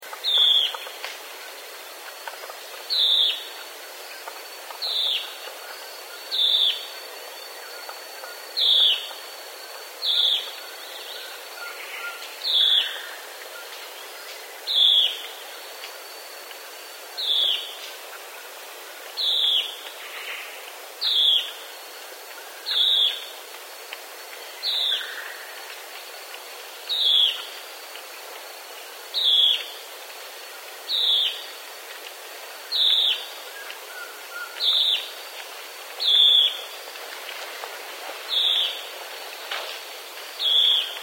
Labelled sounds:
Euler's Flycatcher (Lathrotriccus euleri)
- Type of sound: call
- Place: Serranía Pilón, Pilón Lajas Biosphere Reserve, Beni, Bolivia
- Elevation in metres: 350
- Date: 1997-06-08 9:05
- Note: Certainty: 99%. At 960 m. On top of a serrania. High precipitation area